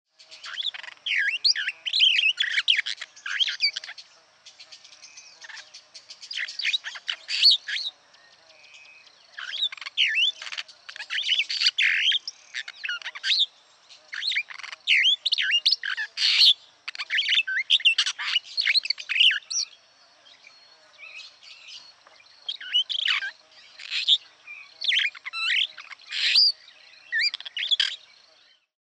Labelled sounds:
Superb Starling (Lamprotornis superbus)
- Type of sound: song
- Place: Kilimanjaro Golf and Wildlife Estate, Usa River, Arusha, Tanzania
- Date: 2019-10-28 09:30